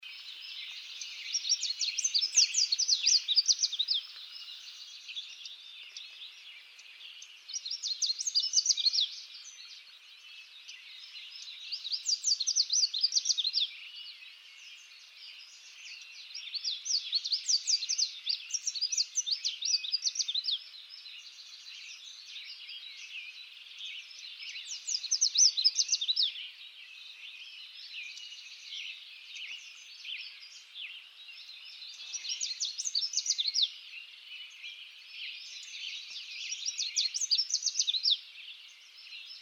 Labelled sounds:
Red-faced Warbler (Cardellina rubrifrons)
- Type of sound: call, dawn song
- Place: Twilight Campground, Pinaleno Mountains, Graham County, Arizona, United States
- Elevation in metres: 2300
- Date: 2016-05-20 05:16
- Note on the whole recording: thought to be the second recording of this individual, now seen, singing 2/3 of the way up in a medium-sized Douglas Fir from an interior perch, not at all exposed, counter-singing to another across the road; some songs introduced by call notes; best after 1:13, an especially long song after 1:52; Individual No 2, 2nd recording this morning